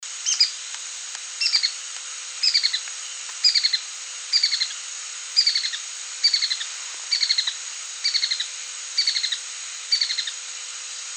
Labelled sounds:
Trilling Tapaculo (Scytalopus parvirostris)
- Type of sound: alarm call
- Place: Siberia near Comarapa, Santa Cruz, Bolivia
- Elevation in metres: 2300
- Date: 1992-01-08 09:10